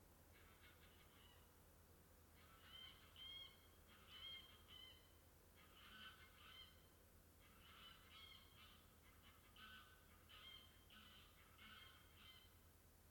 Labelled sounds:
Greylag Goose (Anser anser)
- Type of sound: call
- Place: Kinloch, Isle of Rum, Scotland, United Kingdom
- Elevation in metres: 10
- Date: 2021-03-20 21:40
- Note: Nocturnal calls